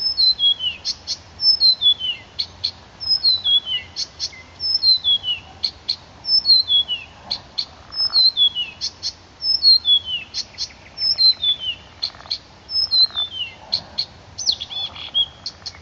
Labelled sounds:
Blyth's Reed Warbler (Acrocephalus dumetorum)
- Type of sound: song